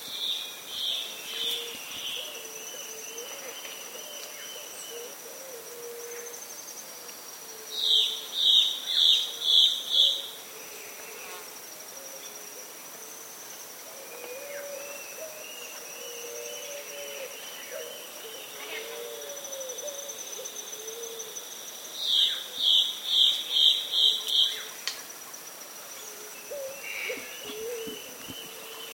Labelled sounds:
Black-billed Scythebill (Campylorhamphus falcularius)
- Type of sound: call